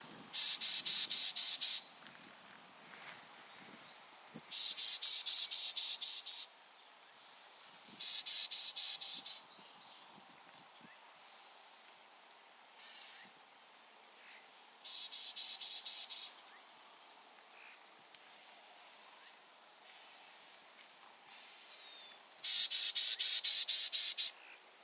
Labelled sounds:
Black-tailed Gnatcatcher (Polioptila melanura)
- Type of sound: song
- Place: Bill Williams River NWR, Arizona, United States
- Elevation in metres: 150
- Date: 2013-02-01 08:45
- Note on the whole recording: At least two males singing during and after a territorial dispute